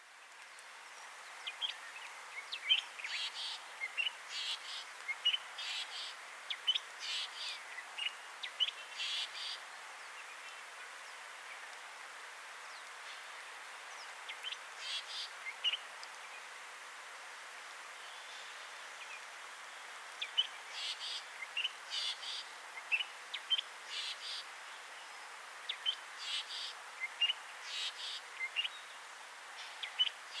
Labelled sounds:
Southern Fiscal (Lanius collaris)
- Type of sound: song
- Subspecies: collaris
- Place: Maseru, Maseru, Lesotho
- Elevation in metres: 1600
- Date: 2014-02-18 07:30